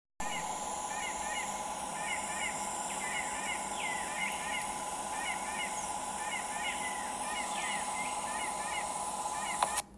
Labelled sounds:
Yellow-browed Camaroptera (Camaroptera superciliaris)
- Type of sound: call
- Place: Parc National de la Forêt du Banco, Abidjan, Ivory Coast
- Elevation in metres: 30
- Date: 2020-07-05 11:00